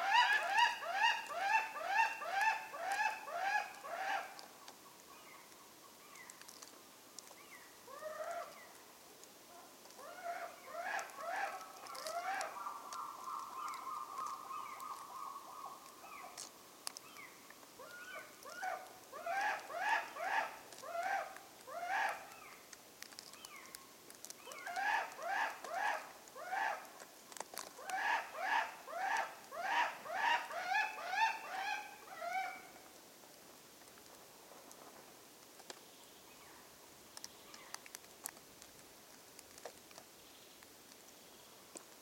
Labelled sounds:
Northern Goshawk (Accipiter gentilis)
- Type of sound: call